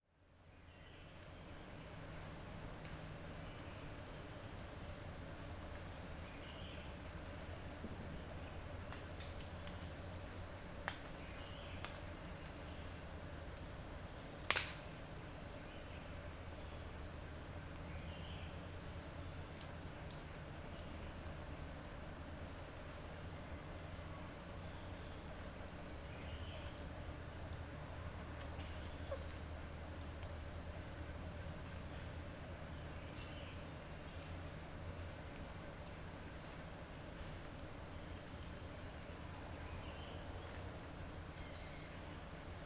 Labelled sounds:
Sakhalin Leaf Warbler (Phylloscopus borealoides)
- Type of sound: call
- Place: Tham Jia Substation, Khlong Saeng Wildlife Sanctuary, Suratthani Province, Thailand
- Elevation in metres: 140
- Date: 2016-02-14 09:25